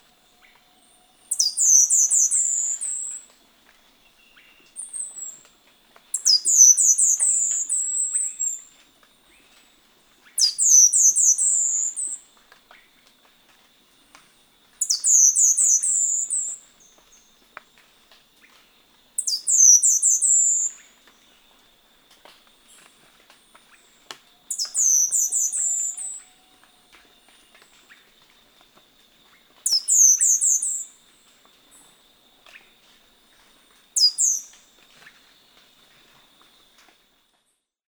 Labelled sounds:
Orange-billed Sparrow (Arremon aurantiirostris)
- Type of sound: song